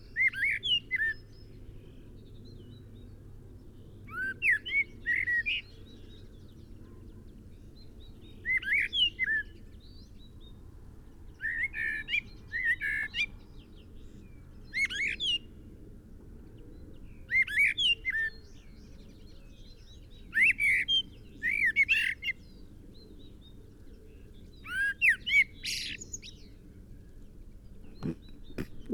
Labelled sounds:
Common Blackbird (Turdus merula)
- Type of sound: song